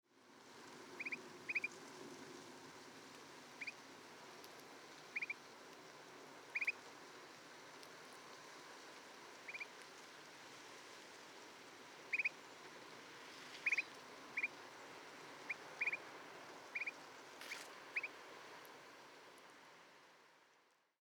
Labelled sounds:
Pine Grosbeak (Pinicola enucleator)
- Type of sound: call
- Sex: female
- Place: Sandvik, Degerhamn Öland, Sweden
- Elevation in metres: 0
- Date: 2019-11-28 16:03